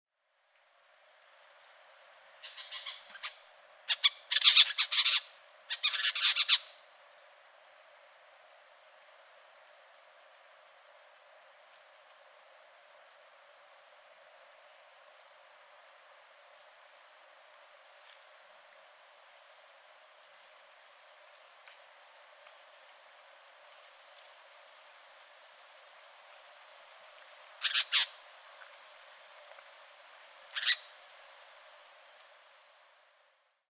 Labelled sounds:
Rarotonga Monarch (Pomarea dimidiata)
- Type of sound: call
- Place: Tengatangi, Atiu, Cook Islands, New Zealand
- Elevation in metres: 20
- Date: 2012-07-30 14:36